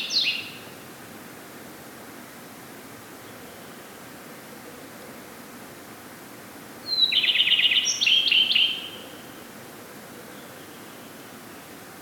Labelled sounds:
Common Redstart (Phoenicurus phoenicurus)
- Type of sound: song